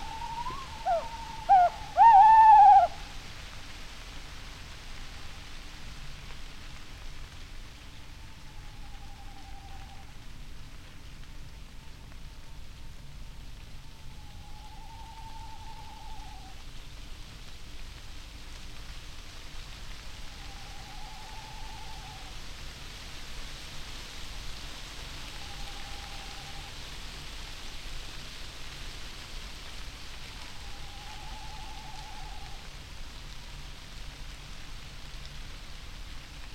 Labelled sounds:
Tawny Owl (Strix aluco)
- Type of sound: call